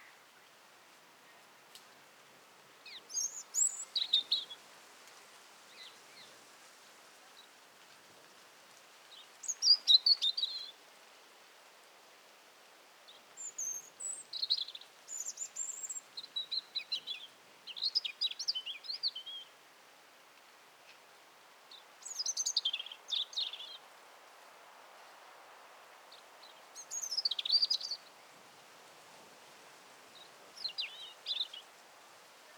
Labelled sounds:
European Robin (Erithacus rubecula)
- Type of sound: song